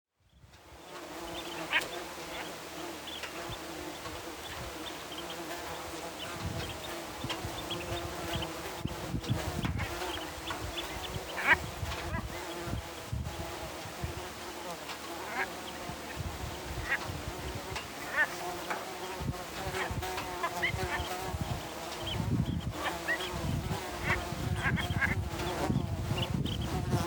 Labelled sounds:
White-faced Ibis (Plegadis chihi)
- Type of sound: call
- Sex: female, male
- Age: adult, juvenile
- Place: Bear River Migratory Bird Refuge, Box Elder County, UT, United States
- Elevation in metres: 1300
- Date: 2022-09-06 12:45
- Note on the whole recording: Natural vocalization from several individuals in a wet grassy edge area